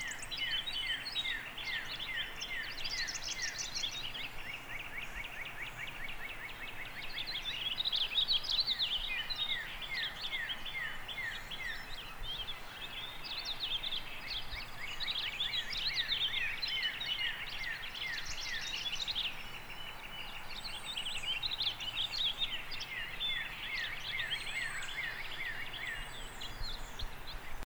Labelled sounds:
Purple Finch (Haemorhous purpureus)